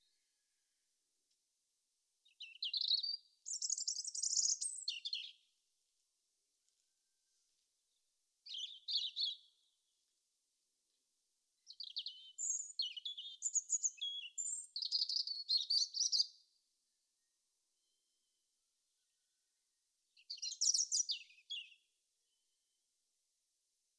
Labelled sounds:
European Robin (Erithacus rubecula)
- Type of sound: song